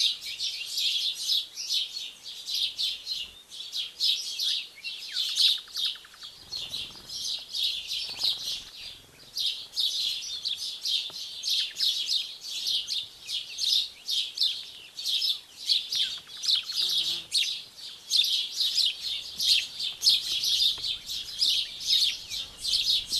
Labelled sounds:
House Sparrow (Passer domesticus)